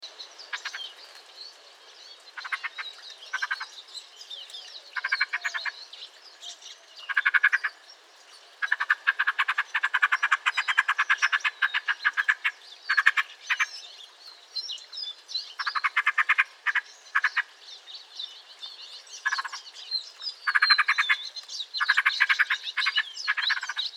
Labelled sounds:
Curve-billed Thrasher (Toxostoma curvirostre)
- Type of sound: alarm call
- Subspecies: celsum
- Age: adult
- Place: Portal, Arizona, United States
- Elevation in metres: 1400
- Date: 2022-05-22 08:59
- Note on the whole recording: alarm calls over a Western Diamondback Rattlesnake; two birds; interval shortened at 1:28